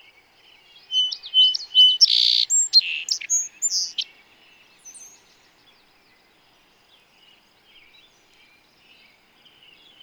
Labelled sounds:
Song Sparrow (Melospiza melodia)
- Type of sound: song